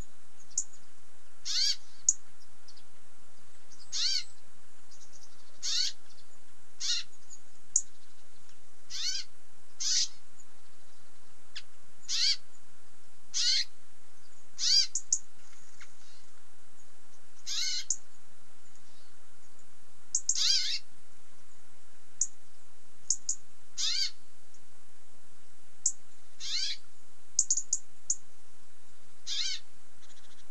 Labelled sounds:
Brambling (Fringilla montifringilla)
- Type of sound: call